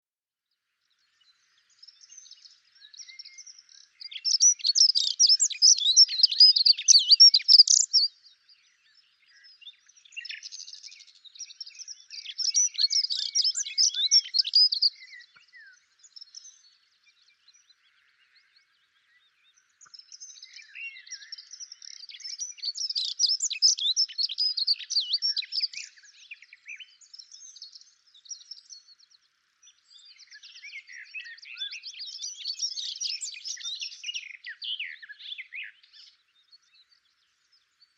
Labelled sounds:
Dunnock (Prunella modularis)